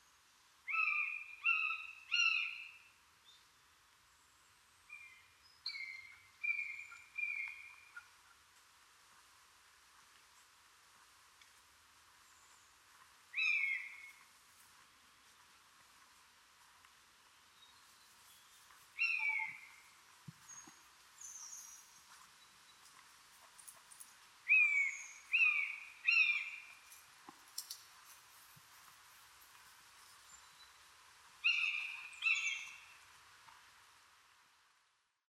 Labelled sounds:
Common Buzzard (Buteo buteo)
- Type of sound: call